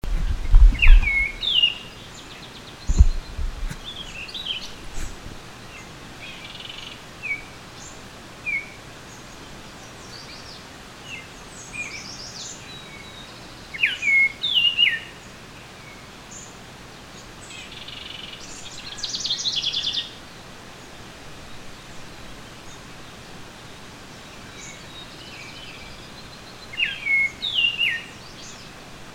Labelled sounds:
Baltimore Oriole (Icterus galbula)
- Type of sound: song
- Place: 3 km south of Fishing Lake, SK, Canada
- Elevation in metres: 3
- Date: 2013-06-26 11:45
- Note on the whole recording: Recorded on a Marantz PMD661